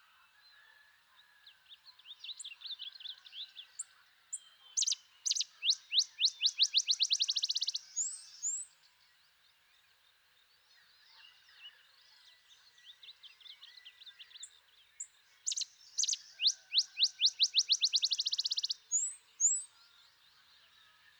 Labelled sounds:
Botteri's Sparrow (Peucaea botterii)
- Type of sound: song
- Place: Oaxaca, San Augustin Etla, terreno de Golf, Mexico
- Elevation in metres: 1700
- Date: 2023-06-06 06:25